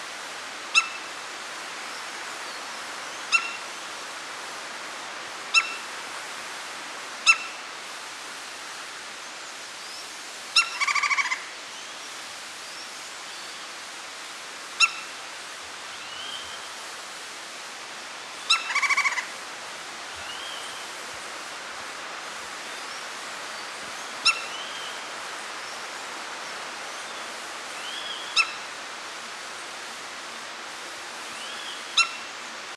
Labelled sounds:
Lineated Woodpecker (Dryocopus lineatus)
- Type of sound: call